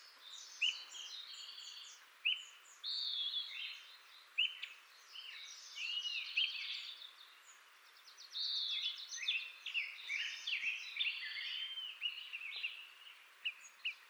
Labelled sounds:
Greater Pewee (Contopus pertinax)
- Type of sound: call